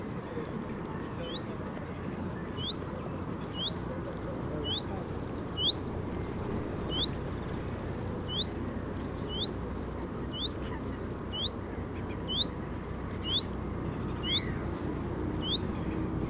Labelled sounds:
Common Redstart (Phoenicurus phoenicurus)
- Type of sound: call
- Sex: male
- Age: adult
- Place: Walthamstow Wetlands, London Wildlife Trust (near London), Greater London, England, United Kingdom
- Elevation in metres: 10
- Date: 2023-04-09 15:30